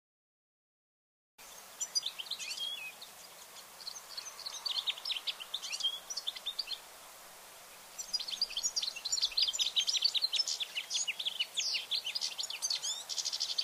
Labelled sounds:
European Goldfinch (Carduelis carduelis)